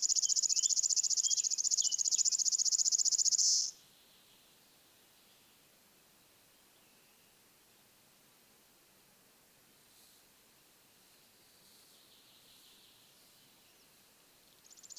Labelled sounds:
River Warbler (Locustella fluviatilis)
- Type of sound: song